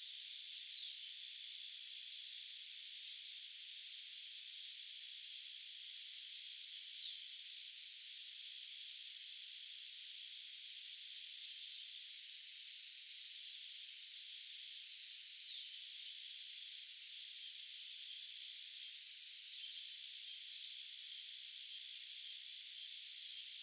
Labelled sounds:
Blue-necked Tanager (Stilpnia cyanicollis)